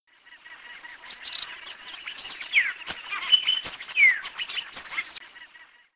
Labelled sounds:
Olivaceous Saltator (Saltator olivascens)
- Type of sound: song
- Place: Romulo Gallegos, Apure, Venezuela
- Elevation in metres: 90
- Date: 2009-12-15 06:30